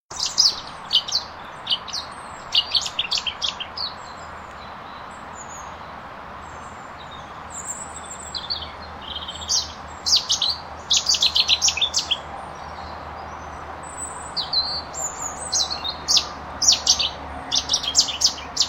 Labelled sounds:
Cetti's Warbler (Cettia cetti)
- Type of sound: song
- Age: juvenile
- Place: Biard, Vienne, Nouvelle-Aquitaine, France
- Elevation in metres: 80
- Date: 2019-11-06 12:00
- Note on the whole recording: Hesitant song from a probable juvenile